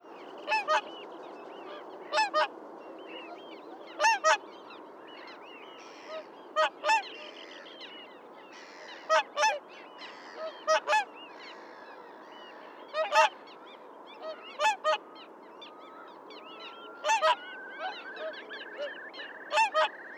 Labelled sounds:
Whooper Swan (Cygnus cygnus)
- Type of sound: call
- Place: Degernäs, Umeå, Västerbottens län, Sweden
- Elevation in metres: 10
- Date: 2018-05-24 06:30